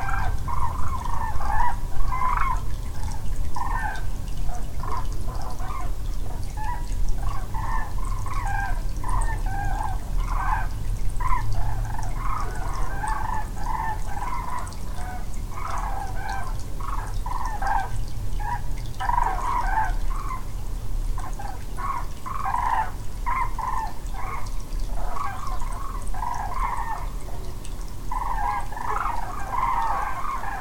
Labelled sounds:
Common Crane (Grus grus)